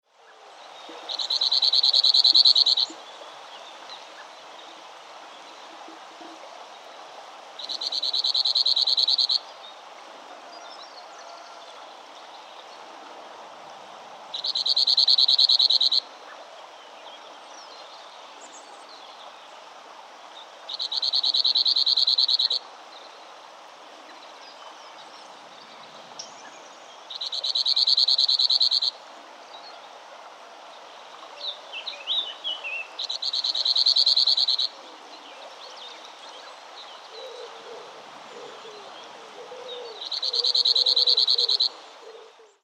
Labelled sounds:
Cirl Bunting (Emberiza cirlus)
- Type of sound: song
- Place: A Aguieira, Porto do Son, Galicia, Spain
- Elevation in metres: 0
- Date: 2022-03-28 17:00